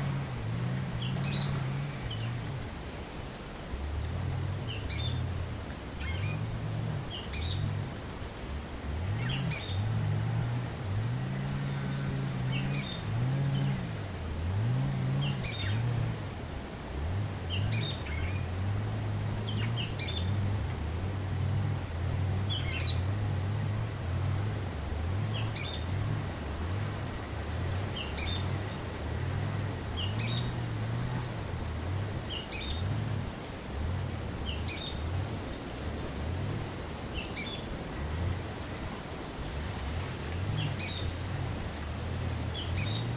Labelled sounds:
Sooty-fronted Spinetail (Synallaxis frontalis)
- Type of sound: song